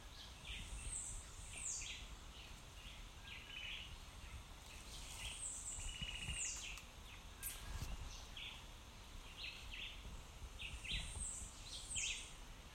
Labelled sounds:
Lesser Antillean Pewee (Contopus latirostris)
- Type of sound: song
- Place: Cayey, Carite, Guayama, Puerto Rico
- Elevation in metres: 600
- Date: 2017-05-30 11:00
- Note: Heard inside an intermediate to advanced secondary forest. More or less two individuals calling, but only this recorded